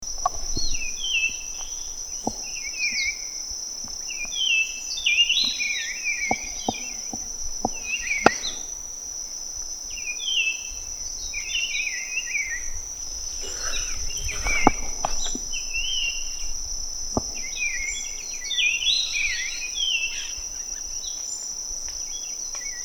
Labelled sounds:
Buff-throated Saltator (Saltator maximus)
- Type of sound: song
- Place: Estação Veracruz, Porto Seguro, BA, Brazil
- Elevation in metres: 70
- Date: 2012-05-13 06:00
- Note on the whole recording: FNJV 29825 - Casa da Floresta